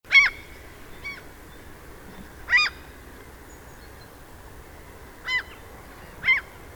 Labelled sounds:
Common Gull (Larus canus)
- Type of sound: flight call
- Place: Hensies, Hainaut, Région wallonne, Belgium
- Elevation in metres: 10
- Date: 2016-02-23 19:00
- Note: Telinga Pro 5. Unedited record